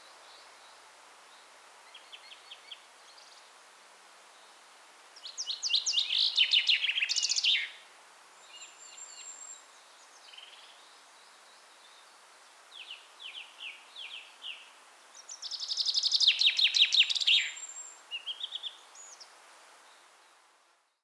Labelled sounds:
Common Chaffinch (Fringilla coelebs)
- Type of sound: song